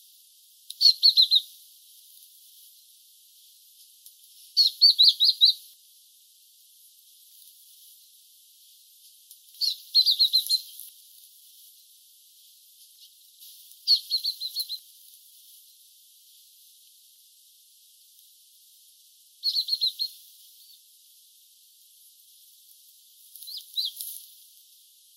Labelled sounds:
Masked Gnatcatcher (Polioptila dumicola)
- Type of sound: song
- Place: Altos de Chipión, San Justo, Córdoba, Argentina
- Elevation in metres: 70
- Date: 2023-08-04 16:00